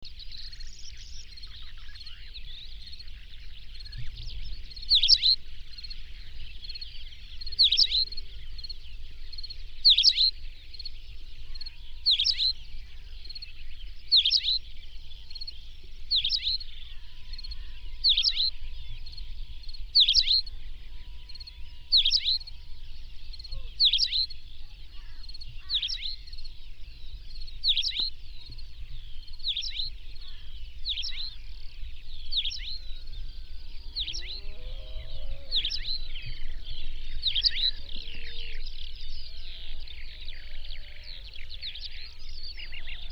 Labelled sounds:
Tawny Pipit (Anthus campestris)
- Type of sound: song
- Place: Kakheti, Georgia
- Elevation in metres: 550
- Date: 2009-06-03 11:00